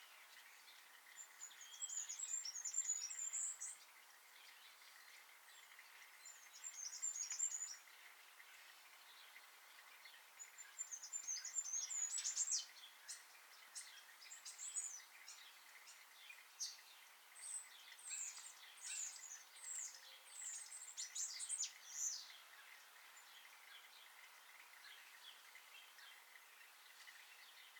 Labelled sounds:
Goldcrest (Regulus regulus)
- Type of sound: song